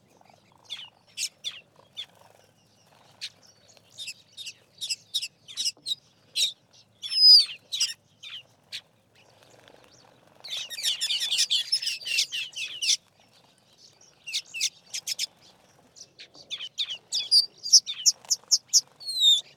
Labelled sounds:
Red-billed Quelea (Quelea quelea)